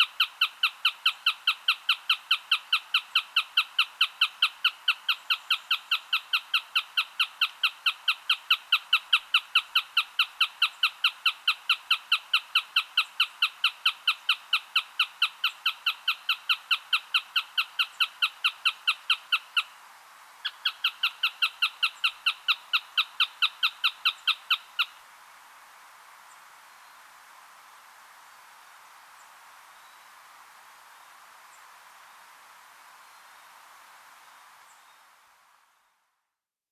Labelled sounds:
White-crowned Tapaculo (Scytalopus atratus)
- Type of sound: song